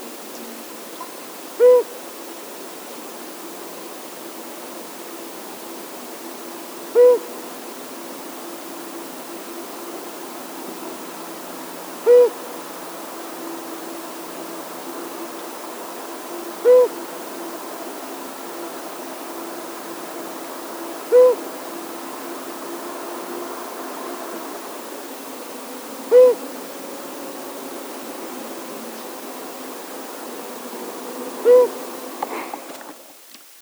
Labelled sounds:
Flammulated Owl (Psiloscops flammeolus)
- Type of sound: song